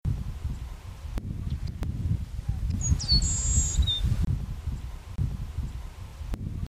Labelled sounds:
White-browed Blackbird (Leistes superciliaris)
- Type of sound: song
- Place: Aracruz, Espirito Santo, Brazil
- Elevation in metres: 60
- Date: 2013-02-04 09:00